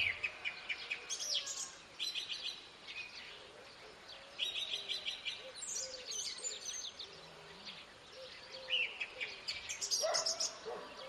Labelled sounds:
Song Thrush (Turdus philomelos)
- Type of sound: song